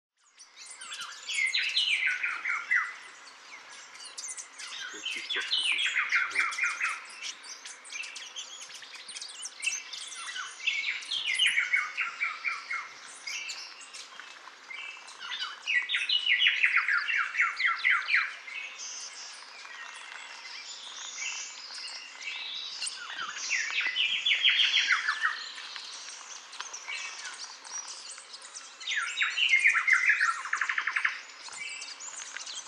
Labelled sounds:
Abyssinian Catbird (Sylvia galinieri)
- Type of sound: song
- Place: Harenna Forest, Ethiopia
- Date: 2015-12-10 11:00